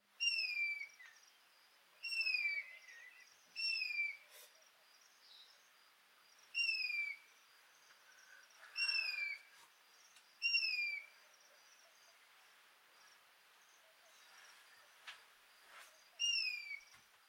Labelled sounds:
African Grey Hornbill (Lophoceros nasutus)
- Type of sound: call
- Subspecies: nasutus
- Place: Ngalou, Palmarin, Fatick, Senegal
- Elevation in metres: 2
- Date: 2015-11-27 07:00